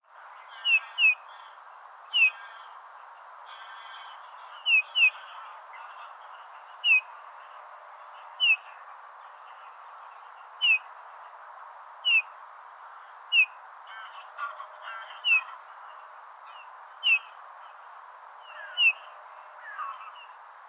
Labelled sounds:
Eurasian Bullfinch (Pyrrhula pyrrhula)
- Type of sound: call
- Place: Giessen (near Hungen), Giessen, Hessen, Germany
- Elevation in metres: 140
- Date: 2021-12-11 11:00